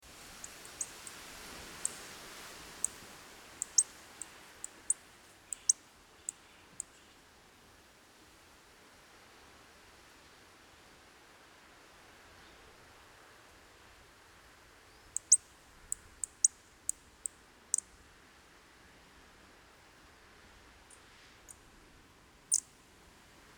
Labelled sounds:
Buff-bellied Hummingbird (Amazilia yucatanensis)
- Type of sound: call
- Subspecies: chalconota
- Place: Sabal Palm Sanctuary, Cameron Co., Texas, United States
- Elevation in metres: 10
- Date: 2013-04-18 10:00
- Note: natural vocalization; calls? from a bird perched near a feeder in tall, dense forest. This bird mostly sat there silently, but every time it left the perch to visit the feeders it would give these vocalizations for a short period after returning